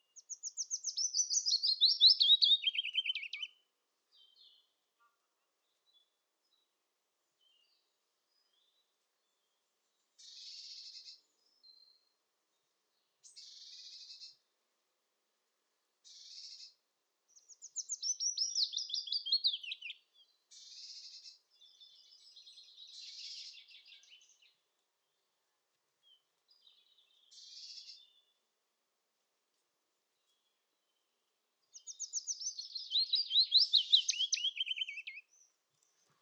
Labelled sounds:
Willow Warbler (Phylloscopus trochilus)
- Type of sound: song